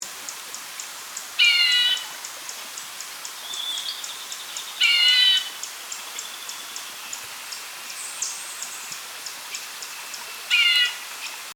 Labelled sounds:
Rose-throated Tanager (Piranga roseogularis)
- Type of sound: call
- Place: Vigía Chico Road, Quintana Roo, Mexico
- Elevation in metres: 10
- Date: 2013-01-17 08:00
- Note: Feeding male constantly giving this call